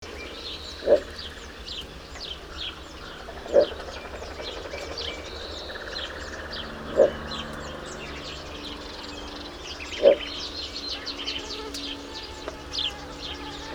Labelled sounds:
Little Bittern (Ixobrychus minutus)
- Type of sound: song
- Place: Arles, Bouches-du-Rhone, Provence-Alpes-Côte d'Azur, France
- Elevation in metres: 0
- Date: 2010-05-27 08:30